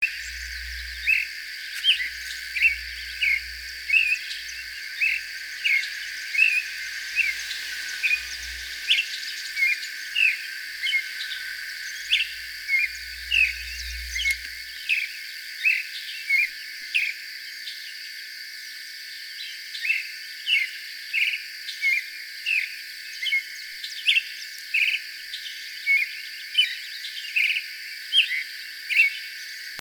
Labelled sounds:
Creamy-bellied Thrush (Turdus amaurochalinus)
- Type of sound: song
- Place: Monte Alegre, Telêmaco Borba, Paraná, Brazil
- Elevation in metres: 850
- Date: 2017-12-06 07:00
- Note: FCF2356 - Fonoteca Casa da Floresta